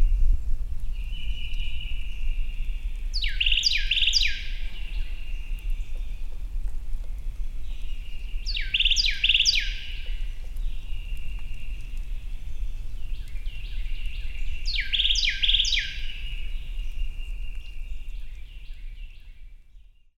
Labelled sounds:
Carolina Wren (Thryothorus ludovicianus)
- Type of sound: song